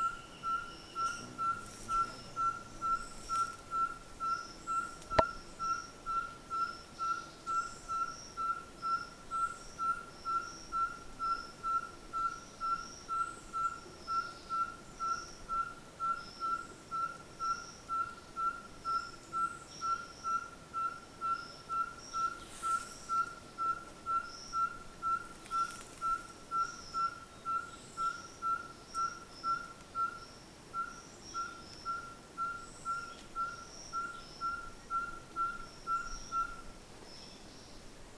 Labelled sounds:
Cloud-forest Pygmy Owl (Glaucidium nubicola)
- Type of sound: song